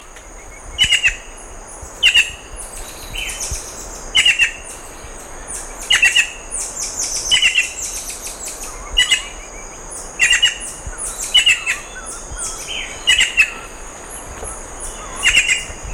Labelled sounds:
Black-chested Jay (Cyanocorax affinis)
- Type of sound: call
- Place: Darien Cana 600 -, Panama
- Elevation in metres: 1700
- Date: 1995-04-15 17:00